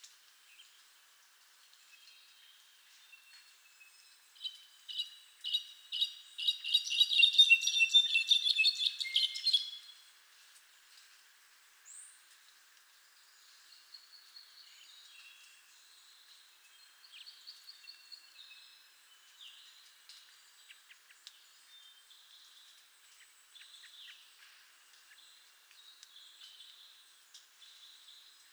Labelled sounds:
Brown-backed Solitaire (Myadestes occidentalis)
- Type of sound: song